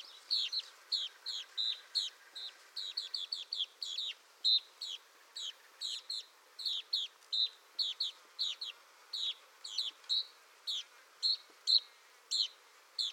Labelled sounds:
Canyon Wren (Catherpes mexicanus)
- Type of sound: alarm call